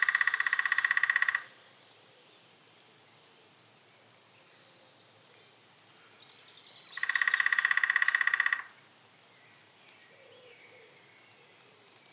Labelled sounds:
Lesser Spotted Woodpecker (Dryobates minor)
- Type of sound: drumming